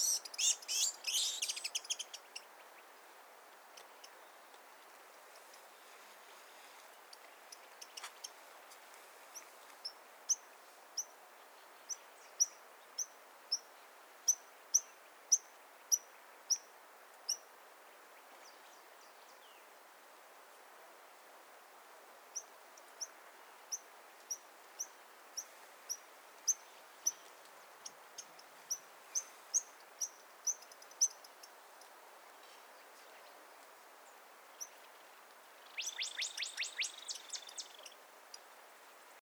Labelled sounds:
Plain-tailed Warbling Finch (Microspingus alticola)
- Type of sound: call